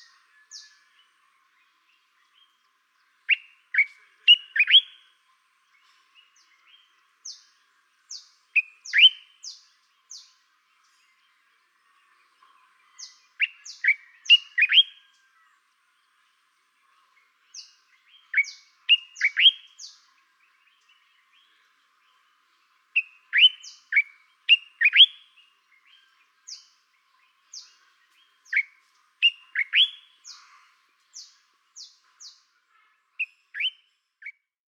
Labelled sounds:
Common Bulbul (Pycnonotus barbatus)
- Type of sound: song